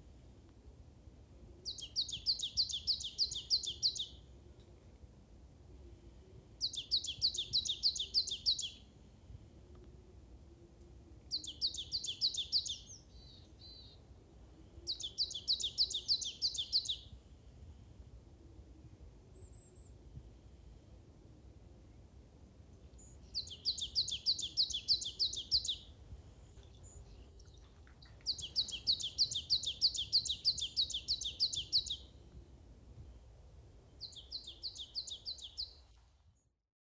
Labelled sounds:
Coal Tit (Periparus ater)
- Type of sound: song